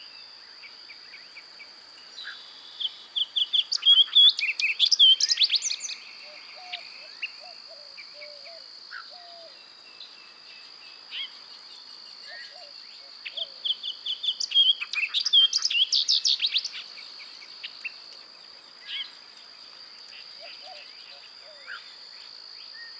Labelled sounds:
Orchard Oriole (Icterus spurius)
- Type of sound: song